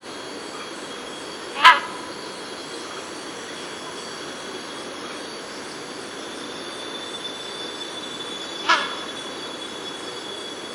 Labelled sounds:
Rhinoceros Hornbill (Buceros rhinoceros)
- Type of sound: call
- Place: Borneo Rainforest Lodge, Danum Valley, Sabah, Borneo, Malaysia
- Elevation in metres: 150
- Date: 2013-12-24 17:44